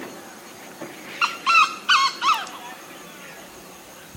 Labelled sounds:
Grey Junglefowl (Gallus sonneratii)
- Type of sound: call
- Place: Kumbharoshi, Pratapgad, India
- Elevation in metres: 750
- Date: 2011-03-18 18:17